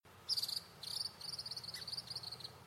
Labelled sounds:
Tropical Kingbird (Tyrannus melancholicus)
- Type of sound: alarm call, call
- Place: Ahakhav Tribal Preserve, Parker, La Paz County, Arizona, United States
- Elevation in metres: 110
- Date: 2014-08-12 10:00
- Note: Bird calling near nest tree